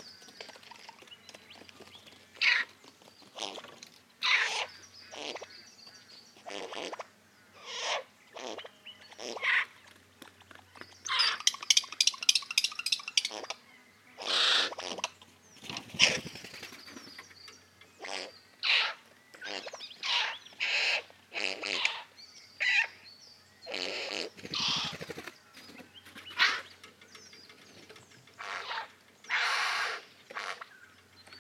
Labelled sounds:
Spotted Bowerbird (Chlamydera maculata)